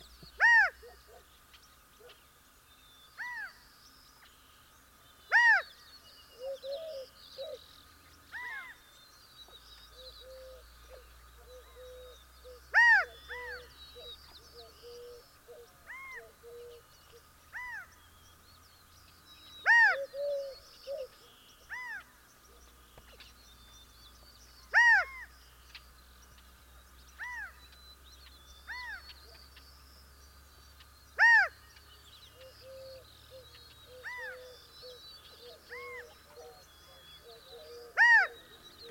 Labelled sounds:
California Quail (Callipepla californica)
- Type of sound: song
- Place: Desert Creek Road, Lyon County, Nevada, United States
- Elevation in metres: 1600
- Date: 2017-04-14 07:30